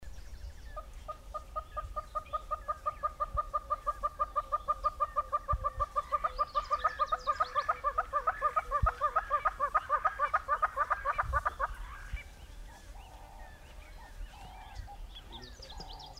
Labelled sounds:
Damara Red-billed Hornbill (Tockus damarensis)
- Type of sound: song
- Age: adult
- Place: Mangueiras, Angola
- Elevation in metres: 500
- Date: 2020-03-05 07:30